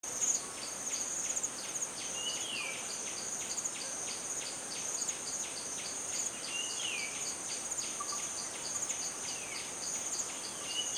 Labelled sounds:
Puff-throated Babbler (Pellorneum ruficeps)
- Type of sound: call
- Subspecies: shanense
- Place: Loikaw, Kayah, Myanmar
- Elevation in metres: 900
- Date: 2015-10-10 14:30